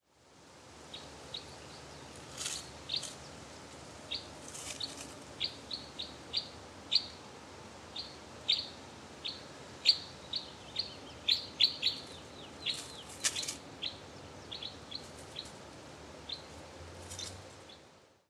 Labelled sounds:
Red Crossbill (Loxia curvirostra)
- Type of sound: flight call
- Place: Kåddis, Umeå, Västerbottens län, Sweden
- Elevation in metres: 60
- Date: 2023-07-13 07:00
- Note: SNR 38dB (ISO/ITU): Call type N4/C